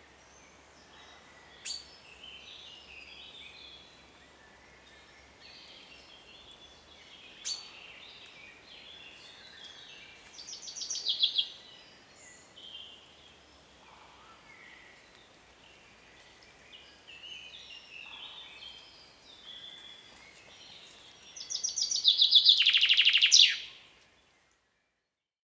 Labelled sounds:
Common Chaffinch (Fringilla coelebs)
- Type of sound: song